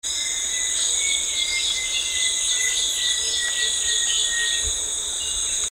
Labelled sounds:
Yellow Longbill (Macrosphenus flavicans)
- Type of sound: song
- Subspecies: flavicans
- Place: Cameroon Korup National Park, Cameroon
- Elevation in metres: 100
- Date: 2012-03-29